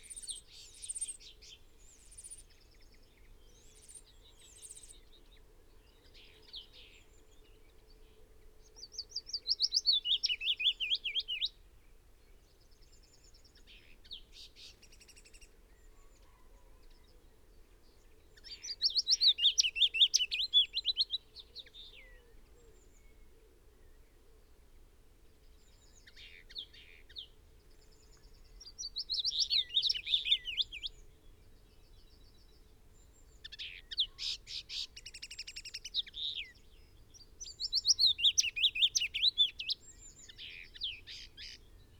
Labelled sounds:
Willow Warbler (Phylloscopus trochilus)